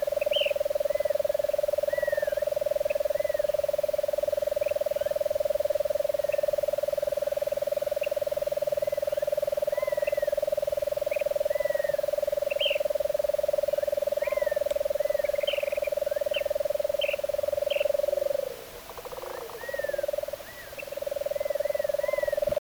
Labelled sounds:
Lesser Nighthawk (Chordeiles acutipennis)
- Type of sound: call